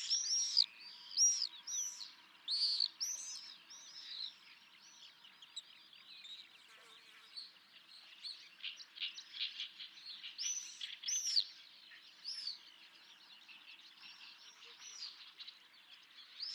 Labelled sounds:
Common Swift (Apus apus)
- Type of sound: call